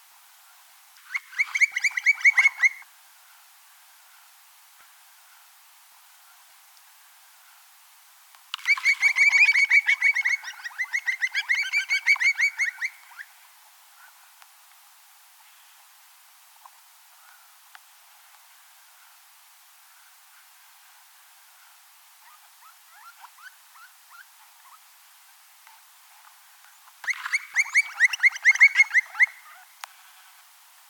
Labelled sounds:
Campo Flicker (Colaptes campestris)
- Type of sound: song
- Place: Los Gigantes, Cruz del Eje, Córdoba, Argentina
- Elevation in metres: 1700
- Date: 2023-07-26 10:00